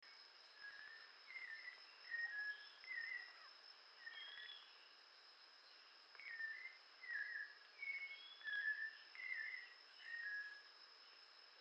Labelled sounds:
White-necked Thrush (Turdus albicollis)
- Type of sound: song
- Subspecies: contemptus
- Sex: male
- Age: adult
- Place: Refugio Volcanes, Samaipata, Florida, Santa Cruz Department, Bolivia
- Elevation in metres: 1000
- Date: 2021-11-24 08:42
- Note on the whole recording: not seen; louder after 1:15